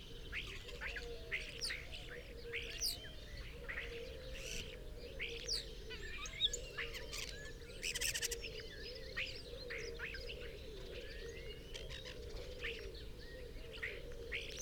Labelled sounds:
Common Starling (Sturnus vulgaris)